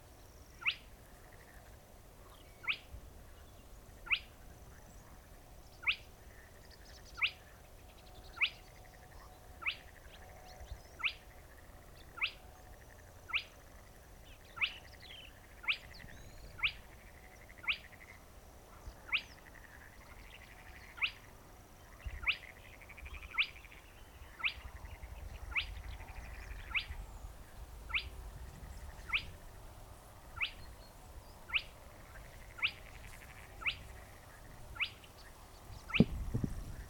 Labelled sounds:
Spotted Crake (Porzana porzana)
- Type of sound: song